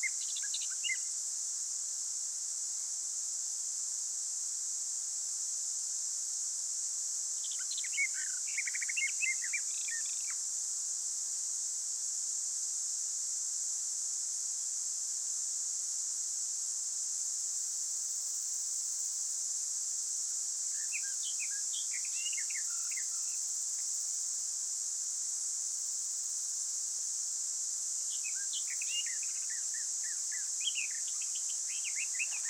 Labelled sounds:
Eastern Orphean Warbler (Curruca crassirostris)
- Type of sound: song